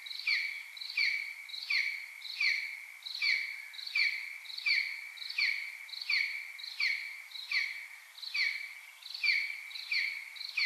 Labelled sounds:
Lesser Spotted Eagle (Clanga pomarina)
- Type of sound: call